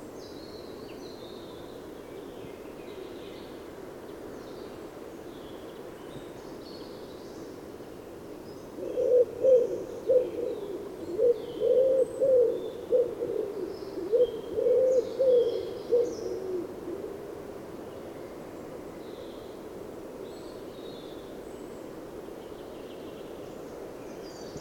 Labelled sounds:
Common Wood Pigeon (Columba palumbus)
- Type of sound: song